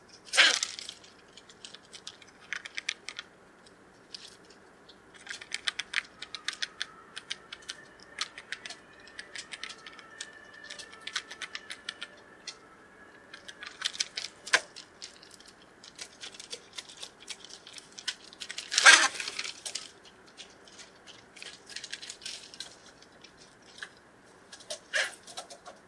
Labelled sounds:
Hooded Crow (Corvus cornix)
- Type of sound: call, juvenile grunting
- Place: Berlin-Kreuzberg, Germany
- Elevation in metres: 40
- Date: 2022-08-29 07:56